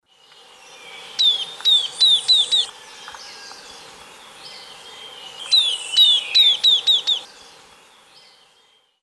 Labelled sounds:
Southern Beardless Tyrannulet (Camptostoma obsoletum)
- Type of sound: song
- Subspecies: sclateri
- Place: Pichincha: Tandayapa ridge 3 km SSW Tandayapa, Ecuador
- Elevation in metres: 1800